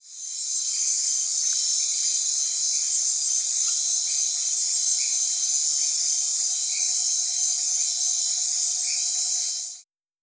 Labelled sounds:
Tawny-bellied Screech Owl (Megascops watsonii)
- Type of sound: song
- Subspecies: watsonii
- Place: Fredberg logging road, Sipaliwini, Suriname
- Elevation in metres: 90
- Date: 2023-02-28 21:00